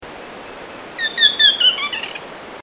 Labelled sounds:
Buff-throated Foliage-gleaner (Automolus ochrolaemus)
- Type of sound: song
- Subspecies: ochrolaemus
- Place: Quitacalzones, Manu road, Peru
- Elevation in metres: 750